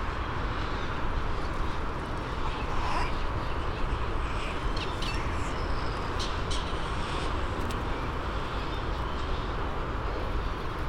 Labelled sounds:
Bonin Petrel (Pterodroma hypoleuca)